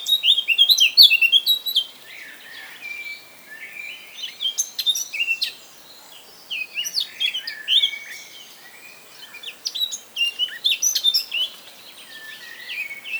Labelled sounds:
Eurasian Blackcap (Sylvia atricapilla)
- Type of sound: song